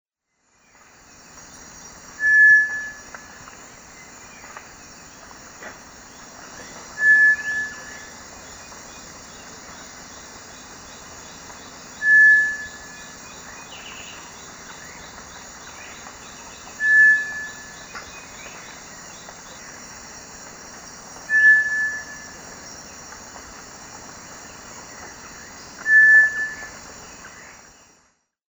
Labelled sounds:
Cinereous Tinamou (Crypturellus cinereus)
- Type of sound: song
- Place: Sucumbíos: 'La Selva Jungle Lodge', n bank Río Napo, Ecuador
- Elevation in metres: 220